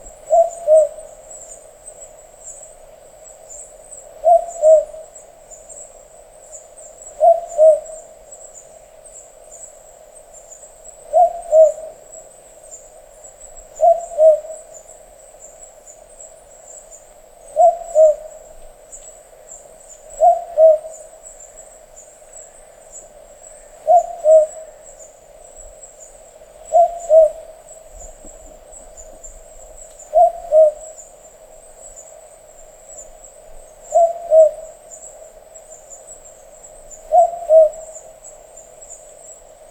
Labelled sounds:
Australian Boobook (Ninox boobook)
- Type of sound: call